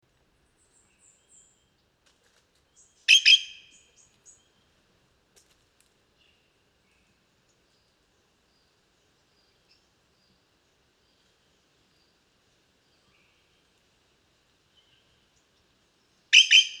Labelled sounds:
Grey Currawong (Strepera versicolor)
- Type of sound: call
- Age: adult
- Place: Moina, Kentish Council, Tasmania, Australia
- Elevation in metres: 650
- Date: 2020-06-27 09:00